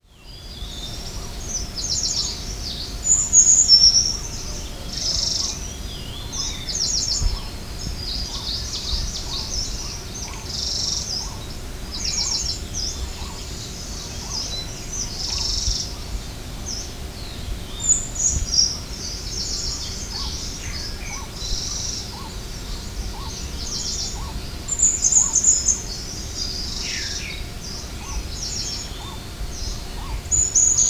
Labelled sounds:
Snowy-browed Flycatcher (Ficedula hyperythra)
- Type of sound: song
- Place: Ang Ka Summit Trail, Doi Inthanon National Park, Thailand
- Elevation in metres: 2600
- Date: 1991-03-23